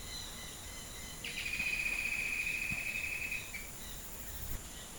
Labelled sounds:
Straight-billed Woodcreeper (Dendroplex picus)
- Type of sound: call, song
- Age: adult
- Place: Estreito, Maranhão Fazenda Monte pio, Brazil
- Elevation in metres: 240
- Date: 2023-07-08 15:37
- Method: in the hand